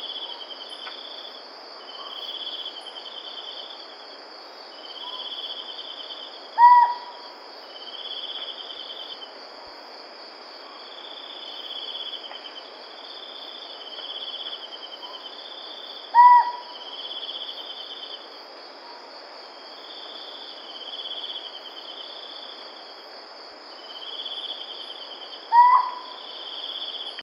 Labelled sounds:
Rinjani Scops Owl (Otus jolandae)
- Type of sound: song